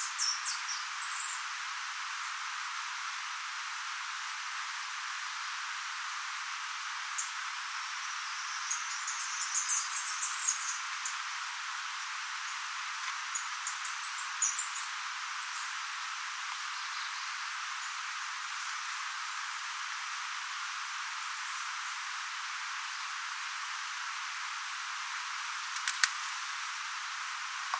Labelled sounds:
Three-striped Warbler (Basileuterus tristriatus)
- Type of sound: song